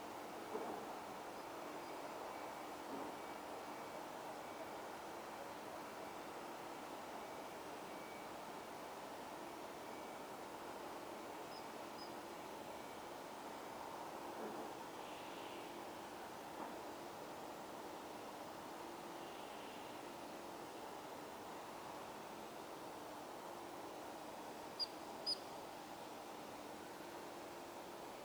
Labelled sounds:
Eurasian Coot (Fulica atra)
- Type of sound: nocturnal flight call
- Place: Coventry (near Allesley), West Midlands, England, United Kingdom
- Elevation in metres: 100
- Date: 2023-09-08 23:54